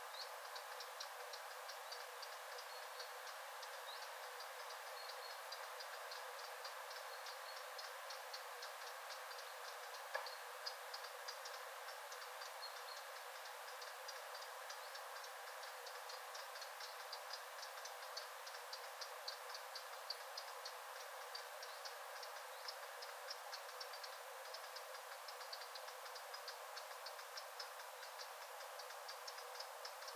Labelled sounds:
Eurasian Blackcap (Sylvia atricapilla)
- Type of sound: alarm call